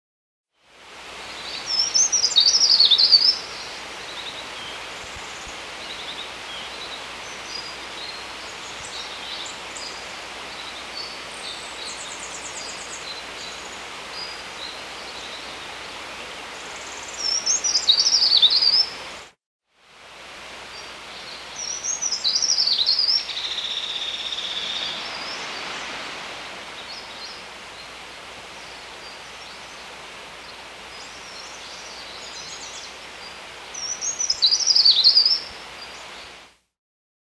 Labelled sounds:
Scaly-breasted Cupwing (Pnoepyga albiventer)
- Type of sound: song
- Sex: male
- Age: adult
- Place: Dhap Kharka camp, Sankhuwasabha (near Yaphu), Koshi, Eastern Development Region, Nepal
- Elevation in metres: 2600
- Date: 1990-03-30 10:30